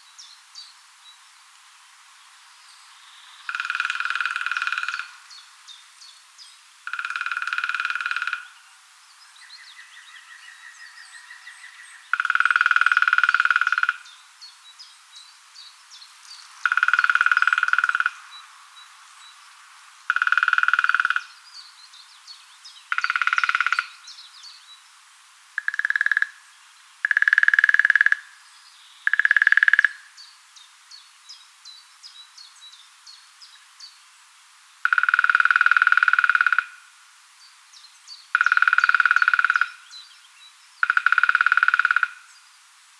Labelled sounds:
Lesser Spotted Woodpecker (Dryobates minor)
- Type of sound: drumming